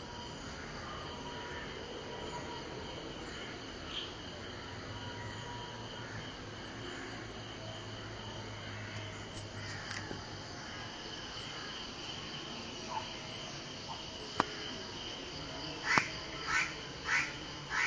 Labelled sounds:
House Crow (Corvus splendens)
- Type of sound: call